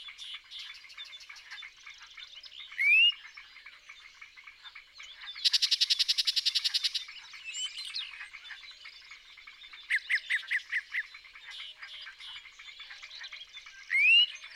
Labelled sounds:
Yellow-breasted Chat (Icteria virens)
- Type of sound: song